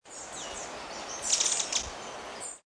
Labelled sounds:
Minas Gerais Tyrannulet (Phylloscartes roquettei)
- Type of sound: song
- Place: Fazenda Corredor, Engenheiro Navarro, Minas Gerais, Brazil
- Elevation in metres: 890
- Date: 2006-07-18 16:00